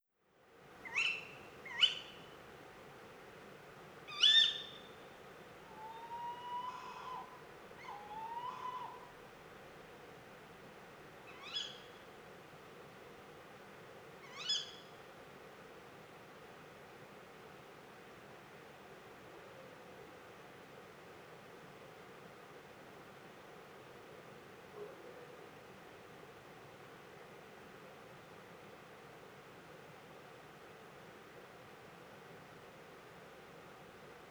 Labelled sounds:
Tawny Owl (Strix aluco)
- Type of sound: call
- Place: Cordes-sur-Ciel, Tarn, Occitanie, France
- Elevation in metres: 280
- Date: 2024-03-19 05:05